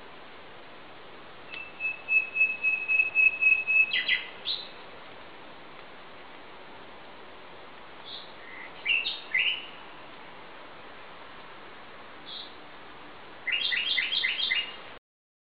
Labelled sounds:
Common Nightingale (Luscinia megarhynchos)